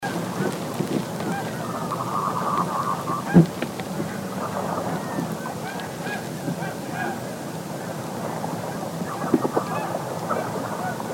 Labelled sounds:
Common Merganser (Mergus merganser)
- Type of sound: males displaying to a female
- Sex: female, male
- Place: Tyre (near Seneca Falls), Seneca County, New York, United States
- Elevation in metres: 110
- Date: 2018-03-01 10:00
- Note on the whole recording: There were nine males which were chasing a single female. All of them surrounding her and calling. They went around a fair bit on the Tschache pool of Montezuma National Wildlife Refuge in New York